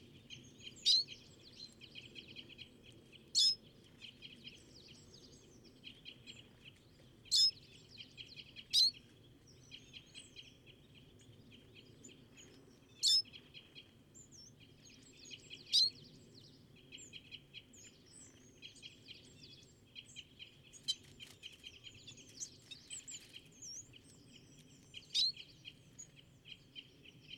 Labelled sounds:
Citril Finch (Carduelis citrinella)
- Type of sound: call
- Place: Gemeinde Mittelberg, Bregenz, Vorarlberg, Austria
- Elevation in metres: 1300
- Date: 2015-03-23 13:42